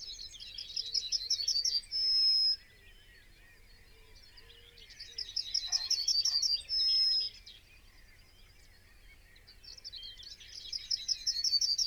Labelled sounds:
Yellowhammer (Emberiza citrinella)
- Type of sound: song